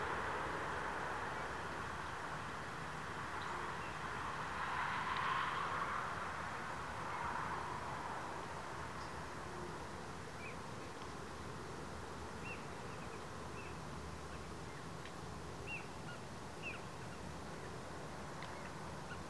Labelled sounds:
Common Ringed Plover (Charadrius hiaticula)
- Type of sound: nocturnal flight call
- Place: Hachmühlen, Niedersachsen, Germany
- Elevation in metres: 110
- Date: 2021-08-06 02:45
- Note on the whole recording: with Turnstone